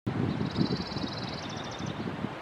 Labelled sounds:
Orange-crowned Warbler (Leiothlypis celata)
- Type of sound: song
- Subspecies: lutescens
- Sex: male
- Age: adult
- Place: San Pedro Valley Park, Pacifica, San Mateo Cty, California, United States
- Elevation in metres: 60
- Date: 2020-04-01 11:05
- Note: Extracted from video; Canon PowerShot SX60